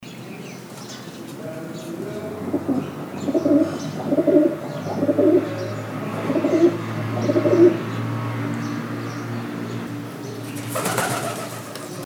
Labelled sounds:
Rock Dove (Columba livia)
- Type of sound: song
- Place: Tal Chapar, Rajasthan, India
- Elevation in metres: 300
- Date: 2014-01-13 13:24
- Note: Song from a nest site in a building